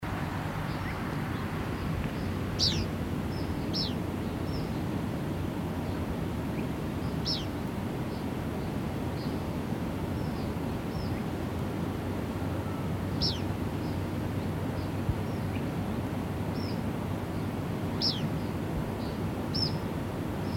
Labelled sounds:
Coopmans's Elaenia (Elaenia brachyptera)
- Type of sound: call
- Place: Napo: Río Quijos at El Salado oil pumping station, Ecuador
- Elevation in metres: 1277
- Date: 2012-08-16 05:58